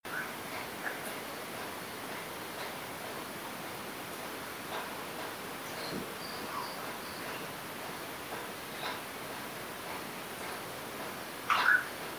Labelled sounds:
Black-crowned Night Heron (Nycticorax nycticorax)
- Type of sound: flight call
- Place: Rödigen (near Lehesten), Thüringen, Germany
- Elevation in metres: 320
- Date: 2019-05-20 01:00
- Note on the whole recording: this evening i positioned my olympus at the balcony, because it was raining. it hang at the door, so the quality is influenced and not only bad, because the drops are falling. at the open window, i heared this call - first low, then louder and later again more low. the bird was flying to E over my house. i thought about night heron, but this species is rare in central germany. what do you think? thanks so far